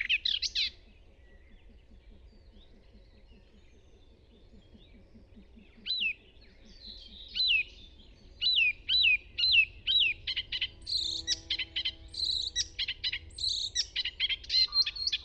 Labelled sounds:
Icterine Warbler (Hippolais icterina)